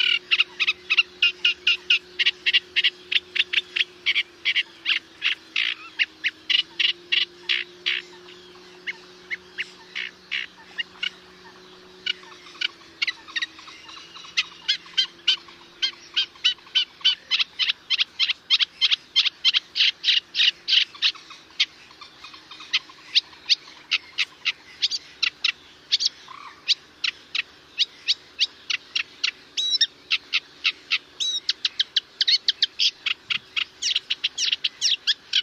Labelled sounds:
African Reed Warbler (Acrocephalus baeticatus)
- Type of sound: song